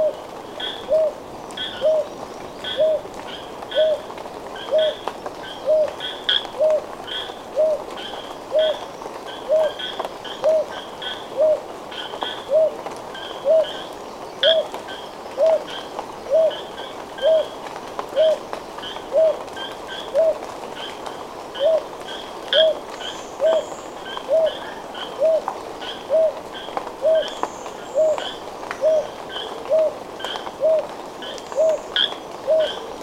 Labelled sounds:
Bronze Ground Dove (Pampusana beccarii)
- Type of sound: song